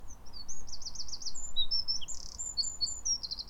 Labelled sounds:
Eurasian Wren (Troglodytes troglodytes)
- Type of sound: song
- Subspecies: troglodytes
- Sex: male
- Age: adult
- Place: Sully, Vale of Glamorgan, Wales, United Kingdom
- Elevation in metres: 0
- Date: 2017-06-29 11:30